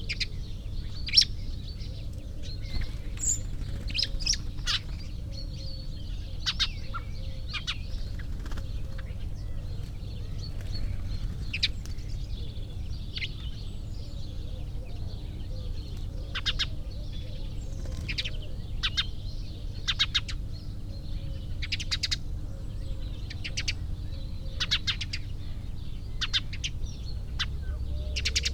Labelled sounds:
Eurasian Tree Sparrow (Passer montanus)
- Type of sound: call